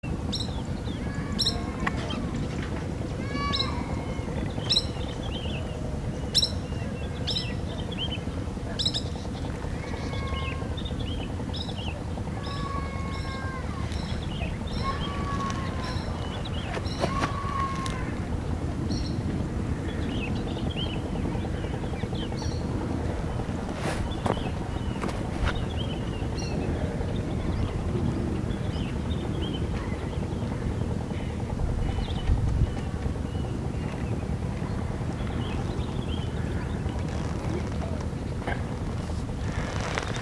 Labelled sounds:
Pied Kingfisher (Ceryle rudis)
- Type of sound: call
- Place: tx. Ninh Hòa, Khánh Hòa, Vietnam
- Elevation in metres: 10
- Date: 2016-01-08 09:00